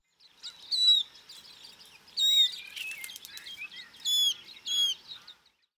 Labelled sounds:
Silvereye (Zosterops lateralis)
- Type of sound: call
- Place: Pitt Town Bottoms, New South Wales, Australia
- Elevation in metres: 10
- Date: 2013-11-09 08:30